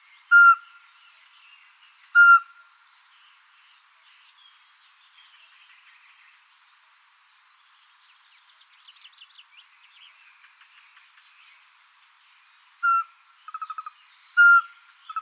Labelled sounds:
Eurasian Pygmy Owl (Glaucidium passerinum)
- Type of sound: song